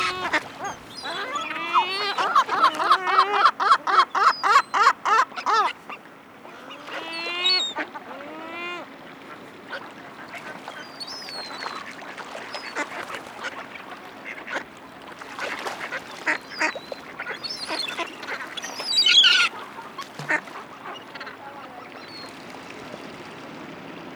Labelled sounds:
Lesser Black-backed Gull (Larus fuscus)
- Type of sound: call, song, long call
- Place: Reykjavík, Capital Region, Iceland
- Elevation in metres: 40
- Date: 2018-08-17 07:30